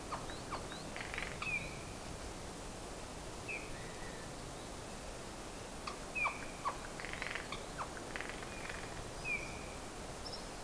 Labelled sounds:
Eurasian Jay (Garrulus glandarius)
- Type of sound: quacking
- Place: Bellefontaine, Jura, Bourgogne-Franche-Comté, France
- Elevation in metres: 1300
- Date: 2021-04-19 06:30